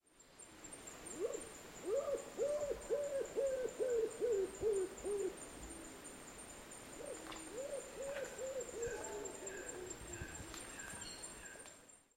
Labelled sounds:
Island Imperial Pigeon (Ducula pistrinaria)
- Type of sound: call
- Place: Tong Island, Papua New Guinea
- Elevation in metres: 0
- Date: 2017-08-15 10:00
- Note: Common in area; the bird actually calling was not seen but others nearby were just before and soon afterwards